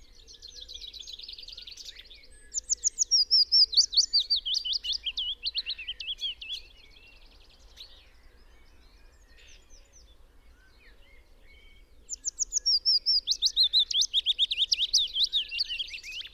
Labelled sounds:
Willow Warbler (Phylloscopus trochilus)
- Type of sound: song